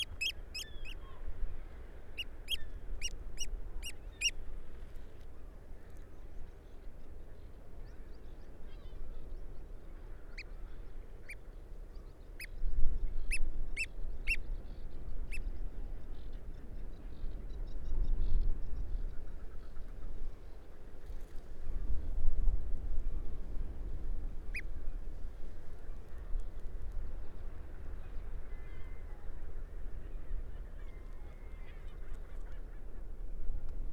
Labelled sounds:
Eurasian Oystercatcher (Haematopus ostralegus)
- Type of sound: call
- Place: Marloes and St. Brides, Pembrokeshire, Wales, United Kingdom
- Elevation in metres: 10
- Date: 2016-05-16 16:20
- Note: Oystercatcher call ... not filtered ... parabolic